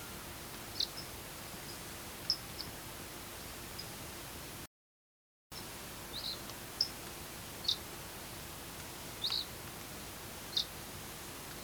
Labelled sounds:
Rufous-breasted Chat-Tyrant (Ochthoeca rufipectoralis)